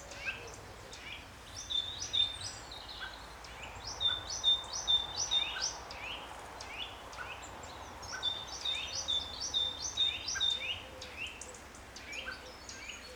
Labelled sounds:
Great Tit (Parus major)